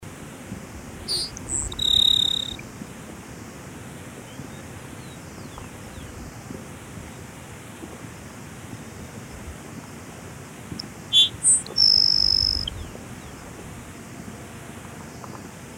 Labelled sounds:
Grassland Sparrow (Ammodramus humeralis)
- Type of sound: song
- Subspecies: tarijensis
- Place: Chuquisaca: Cerro Palmarcito, Bolivia
- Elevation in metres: 2500
- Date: 1995-03-18
- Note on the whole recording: Bunch grass plain with scattered bushes. Ref.: NK CVIIIB 57-74